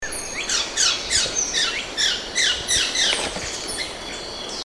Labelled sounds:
Olive Tanager (Chlorothraupis frenata)
- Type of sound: call
- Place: Peru Amazonia Lodge, Peru
- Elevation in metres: 500